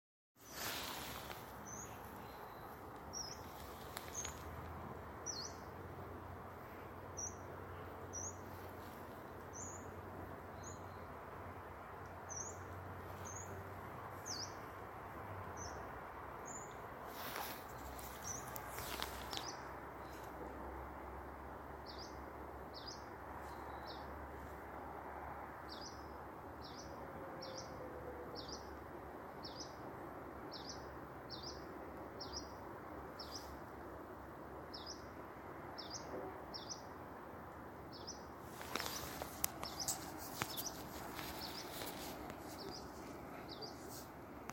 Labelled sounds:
Hume's Leaf Warbler (Phylloscopus humei)
- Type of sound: call
- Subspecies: humei
- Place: Sint-Oedenrode, Meierijstad, Noord-Brabant, Netherlands
- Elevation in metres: 10
- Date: 2018-12-15 10:50